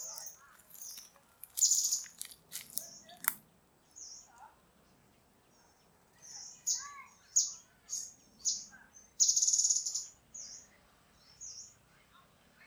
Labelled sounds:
Grey-headed Canary-flycatcher (Culicicapa ceylonensis)
- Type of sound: call
- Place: Ko Kret (near Tambon Ko Kret), Amphoe Pak Kret, Chang Wat Nonthaburi, Thailand
- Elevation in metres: 0
- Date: 2023-12-06 12:00